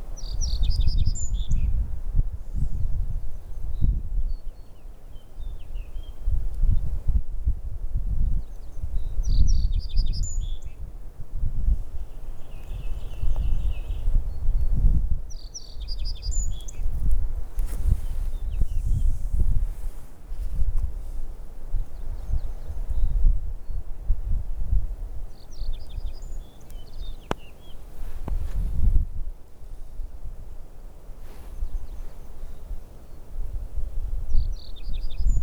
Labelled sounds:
Little Bunting (Emberiza pusilla)
- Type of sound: song